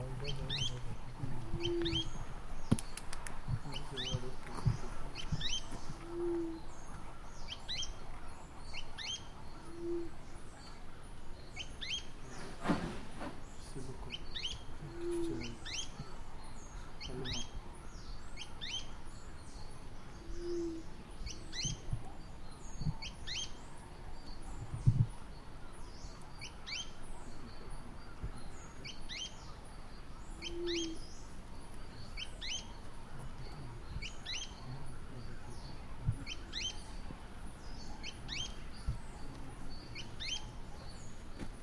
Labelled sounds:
Azara's Spinetail (Synallaxis azarae)
- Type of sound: call
- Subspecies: ochracea
- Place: Reserva El Tundo, Sozoranga, Loja, Ecuador
- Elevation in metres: 1700
- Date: 2020-02-07 08:38